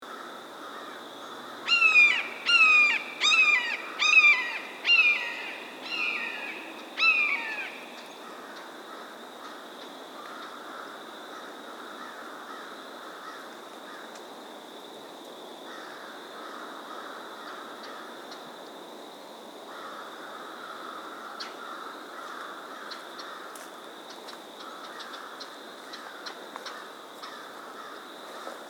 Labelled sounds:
Red-shouldered Hawk (Buteo lineatus)
- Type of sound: call
- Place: Lake Mariah State Park, Wright County, Minnesota, United States
- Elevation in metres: 300
- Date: 2019-05-11 18:30
- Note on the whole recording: Call given while flying